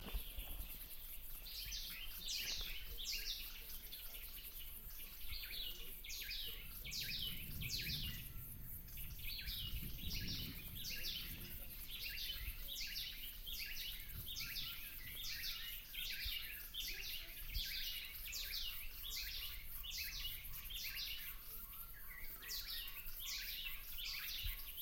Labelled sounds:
Chubb's Cisticola (Cisticola chubbi)
- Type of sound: song
- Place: Kahuzi-Biega National Park, Mount Bugulumiza, Congo (Democratic Republic)
- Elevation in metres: 2350
- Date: 2012-04-19